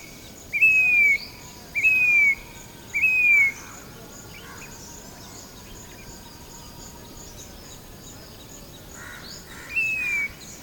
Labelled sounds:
Grey-bellied Cuckoo (Cacomantis passerinus)